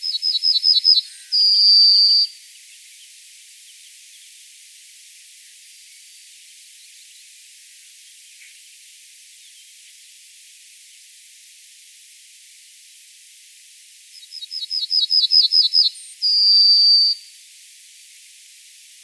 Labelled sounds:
Pine Bunting (Emberiza leucocephalos)
- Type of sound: song